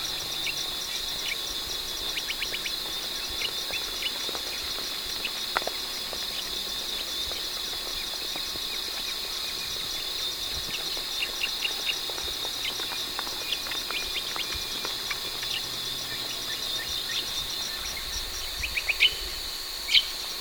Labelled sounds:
Indonesian Honeyeater (Lichmera limbata)